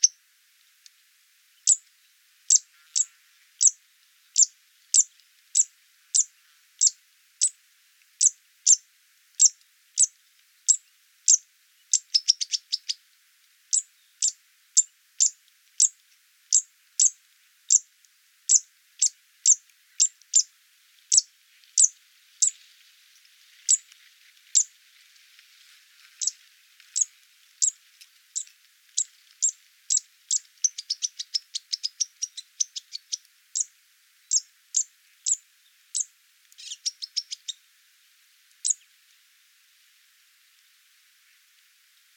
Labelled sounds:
Zitting Cisticola (Cisticola juncidis)